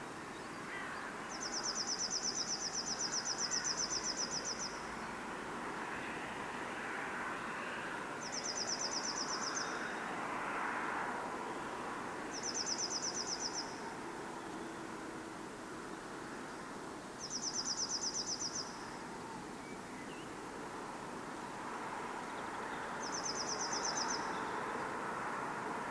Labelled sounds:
Eurasian Blue Tit (Cyanistes caeruleus)
- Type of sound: song
- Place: Belz, Morbihan, Bretagne, France
- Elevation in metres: 10
- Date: 2021-03-16 06:00
- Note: song at night (early in the morning, but completely dark), Cirl Bunting-like song